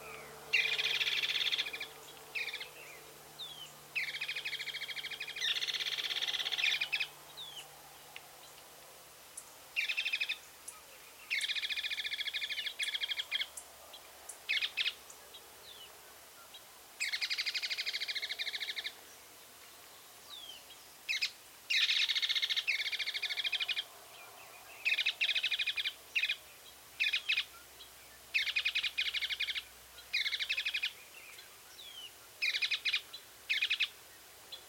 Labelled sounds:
Rusty-backed Antwren (Formicivora rufa)
- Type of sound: song
- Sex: male
- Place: Caiapônia, Goiás, Brazil
- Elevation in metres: 700
- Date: 2012-08-10 07:00